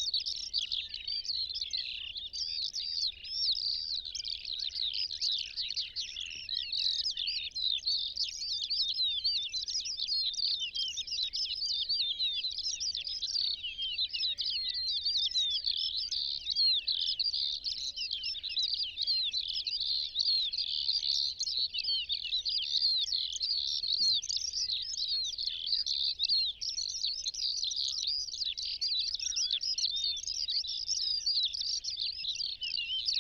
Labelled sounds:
Eurasian Skylark (Alauda arvensis)
- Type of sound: song